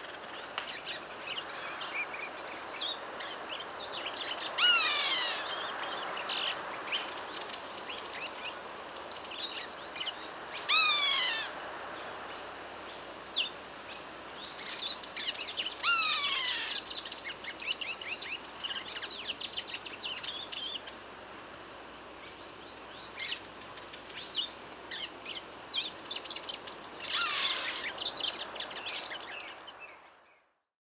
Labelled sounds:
Stripe-cheeked Woodpecker (Piculus callopterus)